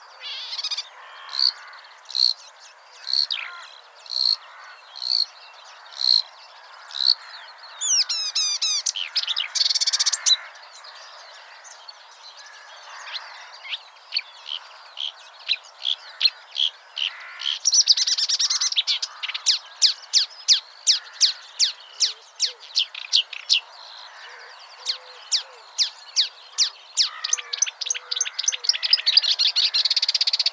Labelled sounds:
Marsh Warbler (Acrocephalus palustris)
- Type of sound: song